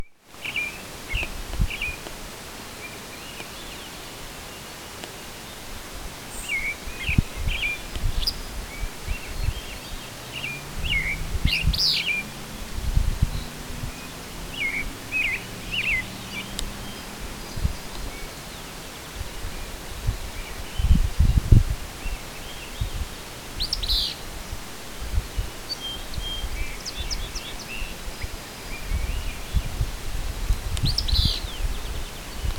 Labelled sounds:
Willow Flycatcher (Empidonax traillii)
- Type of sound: song
- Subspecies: brewsteri
- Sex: male
- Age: adult
- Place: Elk Creek Ridge Road, Dora, Coos County, Oregon, United States
- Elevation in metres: 140
- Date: 2020-06-13 13:44
- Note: Recorded as video with Nikon 3400 DSLR camera. Converted to mp3 format and amplified with Audacity